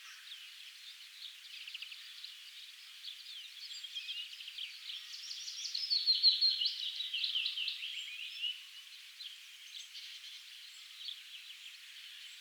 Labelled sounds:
Willow Warbler (Phylloscopus trochilus)
- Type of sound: song